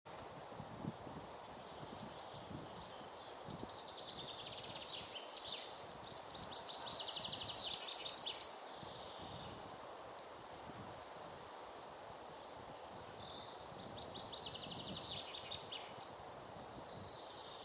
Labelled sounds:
Wood Warbler (Phylloscopus sibilatrix)
- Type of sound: call, song
- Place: Luoma, Kirkkonummi, Uusimaa, Finland
- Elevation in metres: 20
- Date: 2015-05-10 13:30